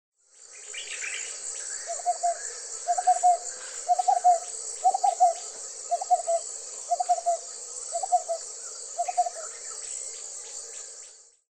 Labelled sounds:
Vinaceous Dove (Streptopelia vinacea)
- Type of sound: song
- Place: Marakissa, Kombo Central, West Coast Region, Gambia
- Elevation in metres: 20
- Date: 2018-06-28 06:30